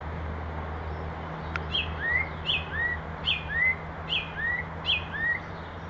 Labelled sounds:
Song Thrush (Turdus philomelos)
- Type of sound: song
- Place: Cheboksary, gorod Cheboksary, Chuvashia, Russian Federation
- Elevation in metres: 160
- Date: 2013-06-04 16:00